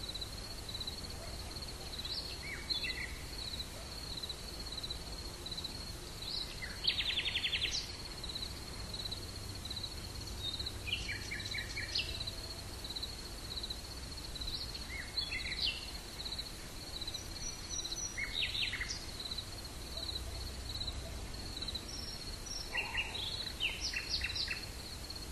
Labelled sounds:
Common Nightingale (Luscinia megarhynchos)
- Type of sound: song